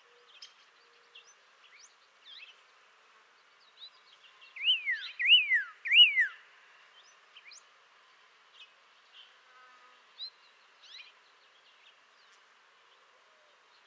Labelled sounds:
Pyrrhuloxia (Cardinalis sinuatus)
- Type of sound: song